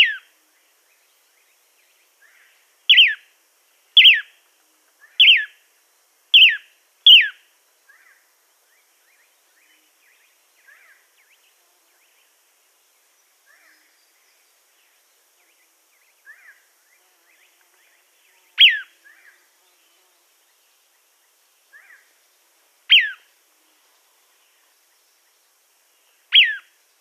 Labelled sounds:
Yungas Manakin (Chiroxiphia boliviana)
- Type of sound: call